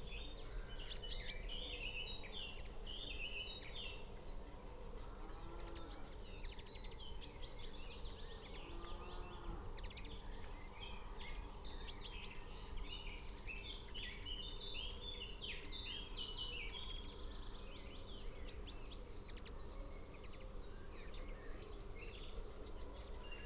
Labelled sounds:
Willow Warbler (Phylloscopus trochilus)
- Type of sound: song